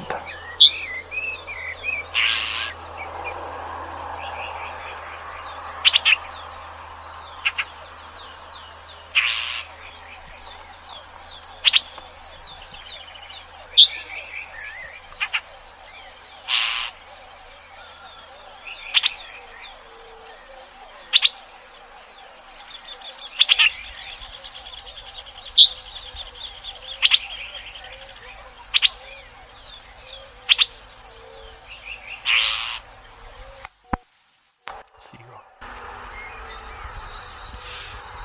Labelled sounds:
Variable Oriole (Icterus pyrrhopterus)